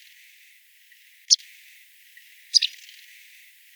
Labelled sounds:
White Wagtail (Motacilla alba)
- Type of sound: alarm call
- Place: Trappola near Principina a Mare, Grosseto, Tuscany, Italy
- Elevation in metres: 0
- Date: 2016-01-24 15:30